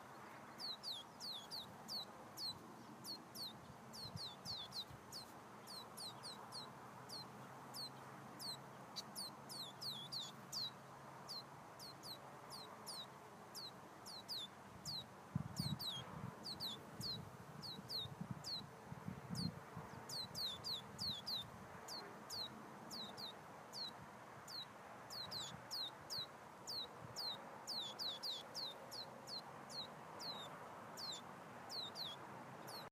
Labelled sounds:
Lesser Goldfinch (Spinus psaltria)